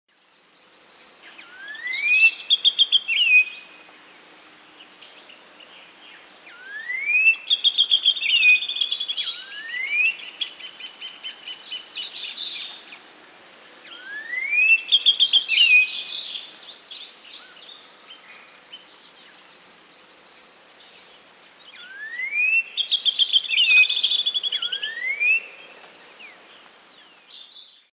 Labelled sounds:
Black-winged Saltator (Saltator atripennis)
- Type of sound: call, duet
- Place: Los Ríos: 'Río Palenque Science Center', Ecuador
- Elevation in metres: 300